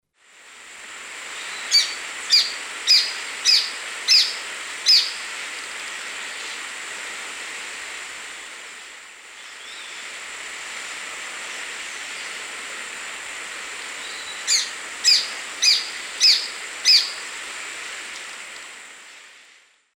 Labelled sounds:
Red-rumped Woodpecker (Veniliornis kirkii)
- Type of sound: call
- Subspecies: cecilii
- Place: Esmeraldas: Playa de Oro, village and vicinity, Río Santiago, Ecuador
- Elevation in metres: 60